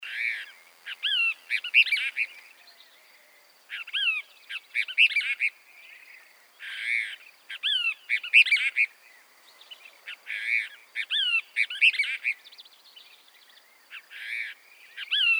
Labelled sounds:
Cassin's Kingbird (Tyrannus vociferans)
- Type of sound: dawn song
- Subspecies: vociferans
- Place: Portal, Arizona, United States
- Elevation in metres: 1400
- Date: 2011-06-25 04:48